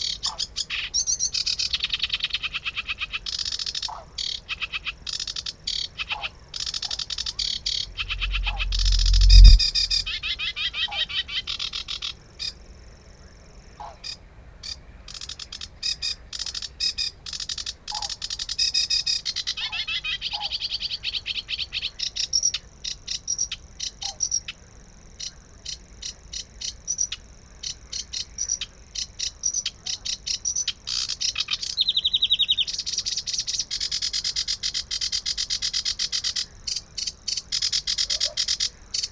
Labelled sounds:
Sedge Warbler (Acrocephalus schoenobaenus)
- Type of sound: song